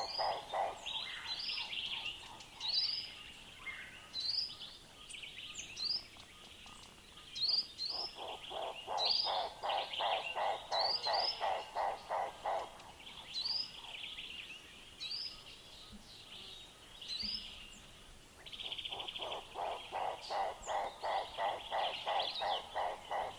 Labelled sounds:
Knysna Turaco (Tauraco corythaix)
- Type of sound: call